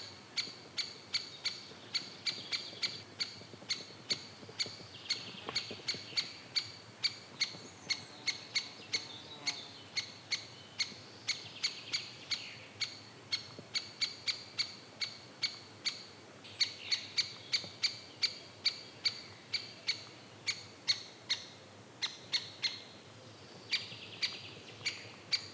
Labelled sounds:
Great Spotted Woodpecker (Dendrocopos major)
- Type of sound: call